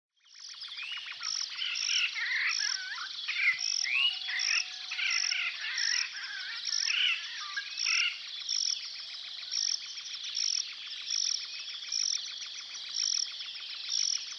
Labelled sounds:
Hildebrandt's Starling (Lamprotornis hildebrandti)
- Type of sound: song
- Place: Kilimanjaro Golf and Wildlife Estate, Usa River, Arusha, Tanzania
- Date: 2019-10-29 05:15